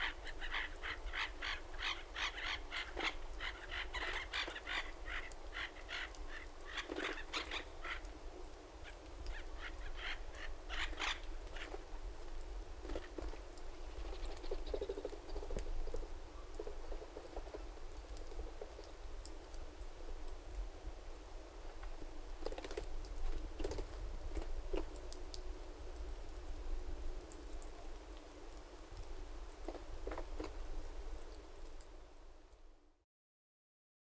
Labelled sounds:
Great Spotted Woodpecker (Dendrocopos major)